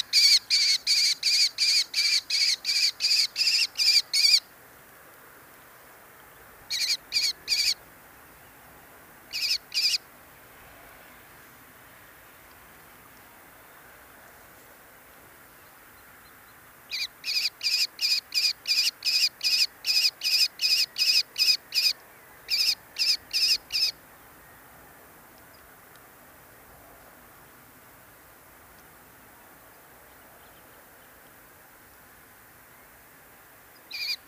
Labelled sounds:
American Kestrel (Falco sparverius)